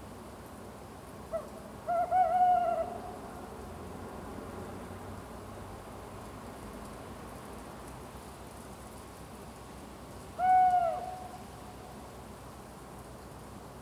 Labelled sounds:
Tawny Owl (Strix aluco)
- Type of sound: call